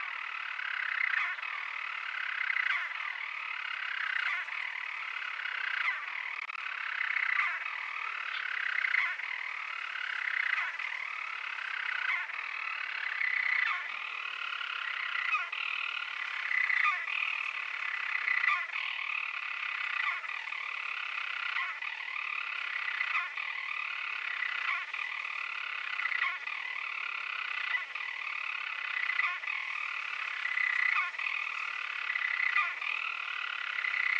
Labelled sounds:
European Storm Petrel (Hydrobates pelagicus)